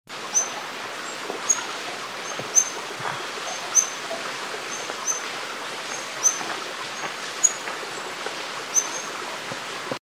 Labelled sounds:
Blue-throated Mountaingem (Lampornis clemenciae)
- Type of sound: call?
- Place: Cueva Grande, Barranca Huapoca, Chihuahua, Mexico
- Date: 2006-07-17 13:30
- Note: second bird in background: in synch